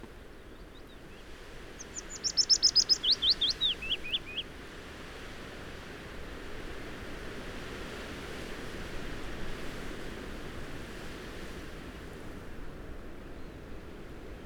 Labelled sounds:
Willow Warbler (Phylloscopus trochilus)
- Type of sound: song
- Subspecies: trochilus
- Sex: male
- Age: adult
- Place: Ryedale District (near Helperthorpe), North Yorkshire, England, United Kingdom
- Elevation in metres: 80
- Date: 2020-04-21 06:20